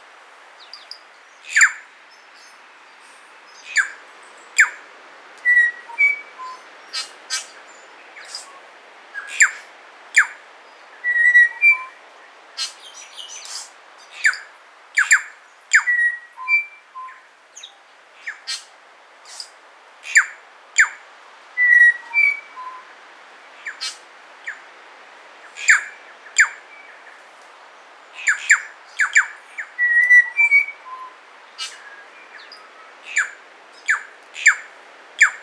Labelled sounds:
New Zealand Bellbird (Anthornis melanura)